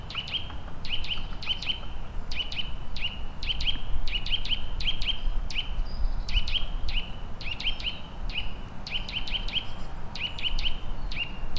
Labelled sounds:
Eurasian Nuthatch (Sitta europaea)
- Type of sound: call
- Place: Berlin, Berlin, Germany
- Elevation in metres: 40
- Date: 2017-03-08 16:00